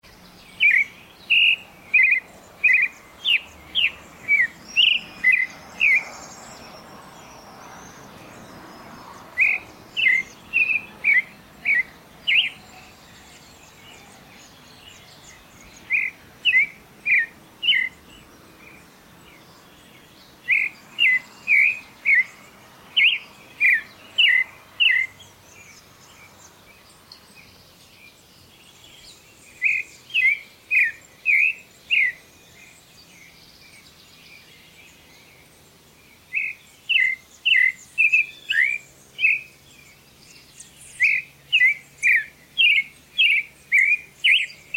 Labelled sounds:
Creamy-bellied Thrush (Turdus amaurochalinus)
- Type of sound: song
- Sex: male
- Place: Campo Mourão, Paraná, Brazil
- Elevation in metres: 650
- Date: 2017-11-19 08:30